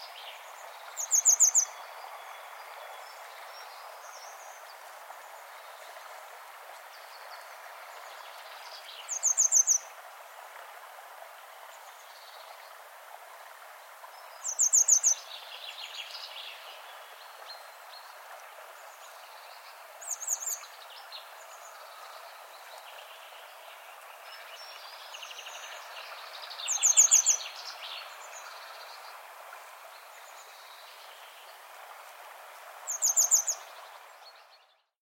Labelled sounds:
Grey Wagtail (Motacilla cinerea)
- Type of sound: song